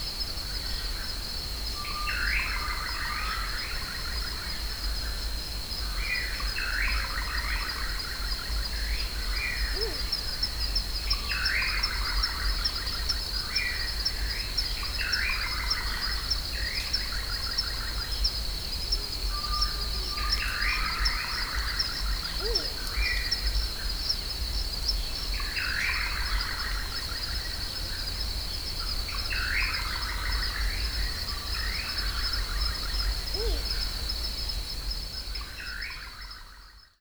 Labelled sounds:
Black-banded Owl (Strix huhula)
- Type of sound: song